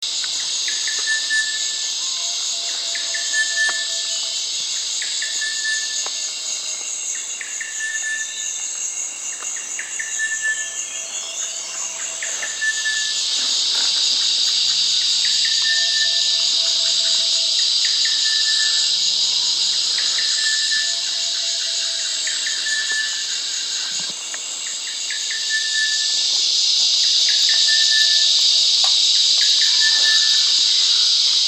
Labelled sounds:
Rufous-winged Illadopsis (Illadopsis rufescens)
- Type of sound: song
- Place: Ankasa Game Reserve, Ghana
- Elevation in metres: 80
- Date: 2013-02-28 08:30